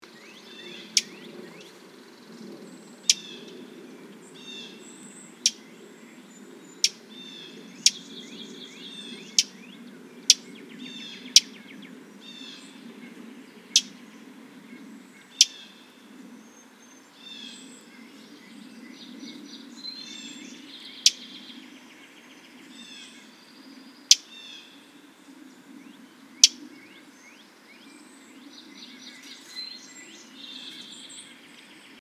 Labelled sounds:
Red Fox Sparrow (Passerella iliaca)
- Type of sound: call
- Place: Miesville Ravine Park Reserve, Goodhue County, Minnesota, United States
- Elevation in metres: 220
- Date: 2014-04-18 07:30
- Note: Call from a bird within brush. Only silhouette seen, appeared to be large sparrow, but ID based mainly on sound. Recording level unfortunately a bit too hot. Overcast and cold. Recorded with homemade parabolic reflector and Sony PCM-M10. HPF